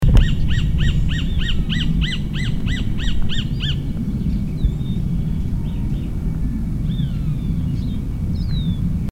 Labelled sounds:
Roadside Hawk (Rupornis magnirostris)
- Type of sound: song
- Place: Tena, Laguna de pedro palo, Cundinamarca, Colombia
- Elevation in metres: 1900
- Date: 2009-09-26 08:00